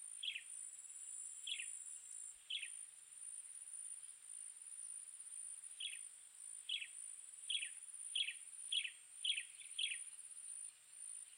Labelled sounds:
Little Rush Warbler (Bradypterus baboecala)
- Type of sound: song